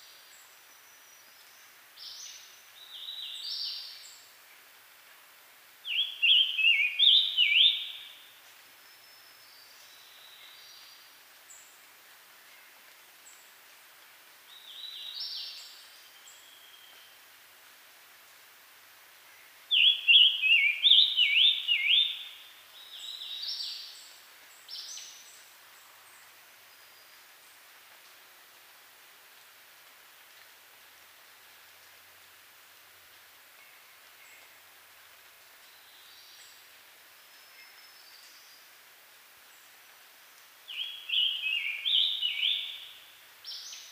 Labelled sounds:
Scarlet Tanager (Piranga olivacea)